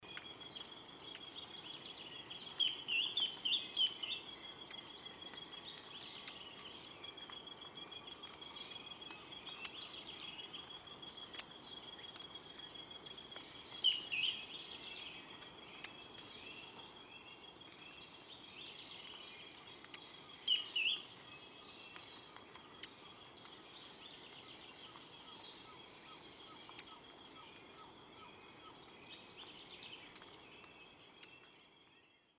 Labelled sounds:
Half-collared Sparrow (Arremon semitorquatus)
- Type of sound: call, song
- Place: 6km north of Perequê, RJ, Brazil
- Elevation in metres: 50
- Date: 2001-09-10 06:39
- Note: Overgrown abandoned banana plantation near humid forest. Male